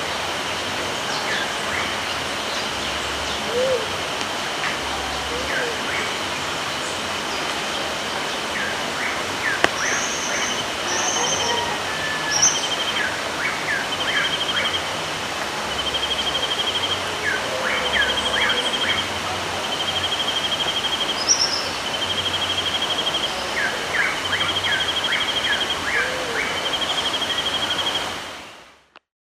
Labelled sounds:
Tolima Dove (Leptotila conoveri)
- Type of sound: song